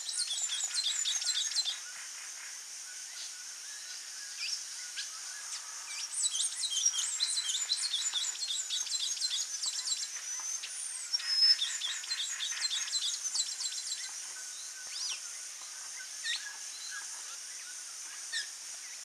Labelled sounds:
Blue-grey Tanager (Thraupis episcopus)